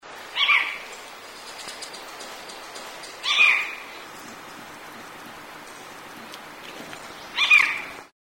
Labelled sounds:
Squirrel Cuckoo (Piaya cayana)
- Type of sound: call
- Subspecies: thermophila
- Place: Las Cumbres, Guatemala
- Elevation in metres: 1700
- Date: 2011-04-04 10:00
- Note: Pine-oak woodland. Residential